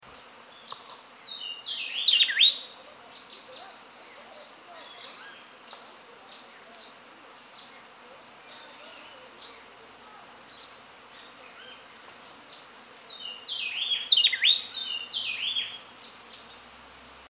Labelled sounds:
Rufous-breasted Wren (Pheugopedius rutilus)
- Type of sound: song
- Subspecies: hyperythrus
- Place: Las Cruces Biological Station, Puntarenas, Costa Rica
- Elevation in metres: 1200
- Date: 2019-02-13